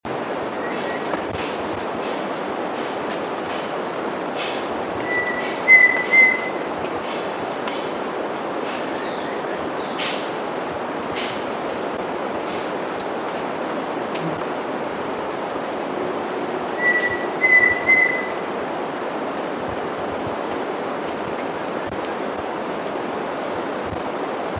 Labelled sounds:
White-bellied Antpitta (Grallaria hypoleuca)
- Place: PNN Picachos, río Pato cuenca alta, Colombia
- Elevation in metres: 1300
- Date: 1997-11-01